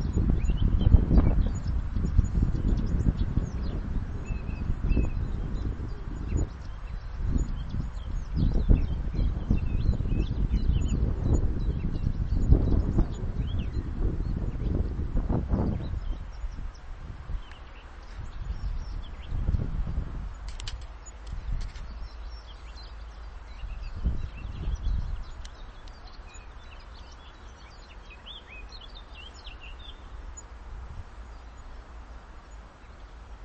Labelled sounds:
Eurasian Blackcap (Sylvia atricapilla)
- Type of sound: song